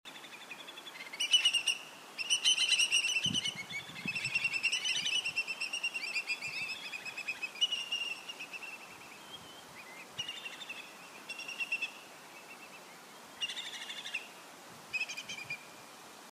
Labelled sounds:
Eurasian Whimbrel (Numenius phaeopus)
- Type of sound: flight call
- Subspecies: variegatus
- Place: Broome Bird Observatory, Western Australia, Australia
- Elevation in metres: 0
- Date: 2015-04-16 17:40
- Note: Flock of Whimbrel departing the Roebuck Bay mudflats to commence migration